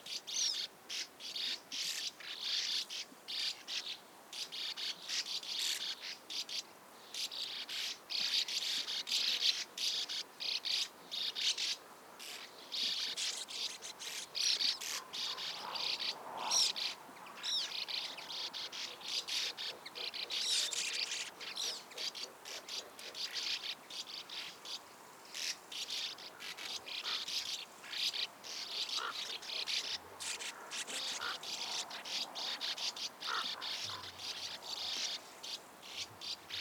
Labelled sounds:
Sand Martin (Riparia riparia)